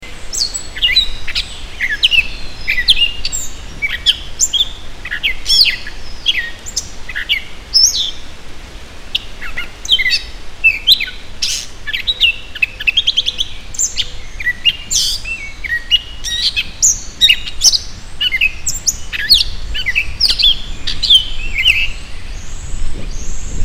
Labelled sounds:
Grey Catbird (Dumetella carolinensis)
- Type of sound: song
- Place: Cheyenne Bottoms Campsite, Barton County, Kansas, United States
- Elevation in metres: 550
- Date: 2017-05-11 06:40
- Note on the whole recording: Natural song from bird in brushy border area between campsite and riparian woods. Night before featured many intense thunderstorms